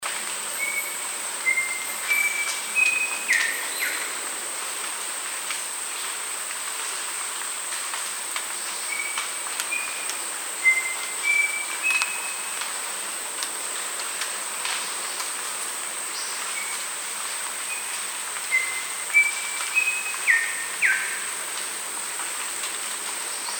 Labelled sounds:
Grey Whistler (Pachycephala simplex)
- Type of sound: song
- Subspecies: griseiceps
- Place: Kiunga-Tabubil road, km 17, Western Province, Papua New Guinea
- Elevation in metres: 50
- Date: 2007-06-13 11:06